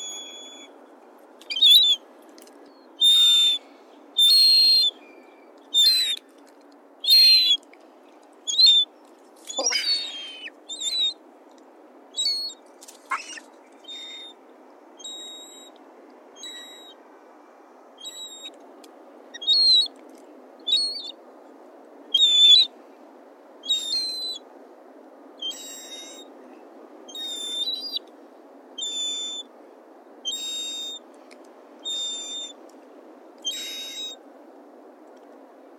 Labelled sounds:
European Herring Gull (Larus argentatus)